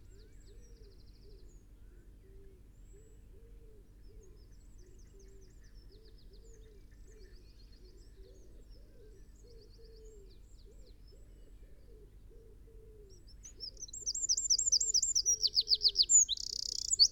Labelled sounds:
Eurasian Wren (Troglodytes troglodytes)
- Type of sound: song